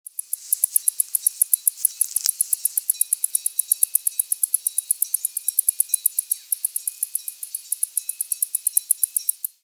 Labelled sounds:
Decticus albifrons
- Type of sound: calling song
- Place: Cévennes National Park (near Florac-Trois-Rivières), Lozère, Occitanie, France
- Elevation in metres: 650